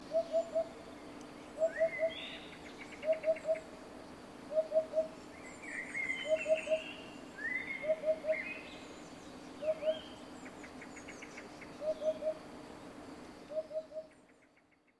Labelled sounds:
Eurasian Hoopoe (Upupa epops)
- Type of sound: song
- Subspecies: epops
- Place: Bischoffsheim, Bas-Rhin, Grand Est, France
- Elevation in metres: 340
- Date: 2018-05-29 07:00
- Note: Song coming from a little wood